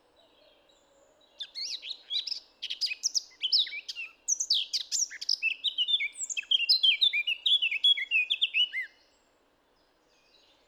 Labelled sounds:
Eurasian Blackcap (Sylvia atricapilla)
- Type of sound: song
- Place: Bonrepos, Hautes-Pyrénées, Occitanie, France
- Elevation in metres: 500
- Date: 2018-05-16 07:00
- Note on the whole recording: Tascam DR05 - Wildtronics parabole - Male number 2